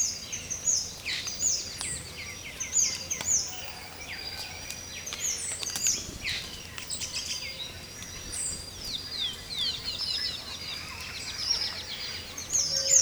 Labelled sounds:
Chestnut-vented Conebill (Conirostrum speciosum)
- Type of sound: call, song
- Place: Hato La Aurora, Colombia
- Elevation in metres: 150
- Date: 2024-02-04 05:30
- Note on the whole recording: Extracted from sound scape recording